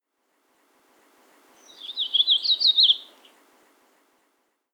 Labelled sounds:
Painted Whitestart (Myioborus pictus)
- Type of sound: song
- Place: Gila National Forest (near Winston), Sierra County, New Mexico, United States
- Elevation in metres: 2300
- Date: 2019-08-25 9:07